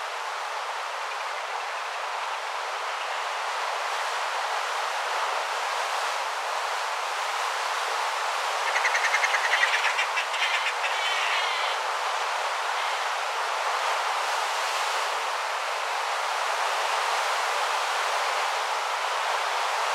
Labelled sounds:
Inca Tern (Larosterna inca)
- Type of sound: call